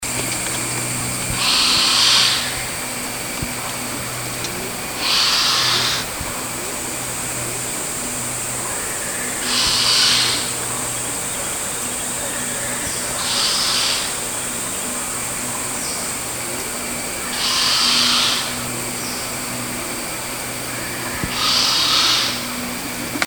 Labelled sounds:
Flame Bowerbird (Sericulus ardens)
- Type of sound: Call
- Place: Village between Kiunga and Ekame, Elevala River., Papua New Guinea
- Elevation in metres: 50
- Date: 2008-09-11 11:30
- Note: Call made by an immature male in the trees above its bower before visiting the bower, before dropping down to the bower afterwards and then falling silent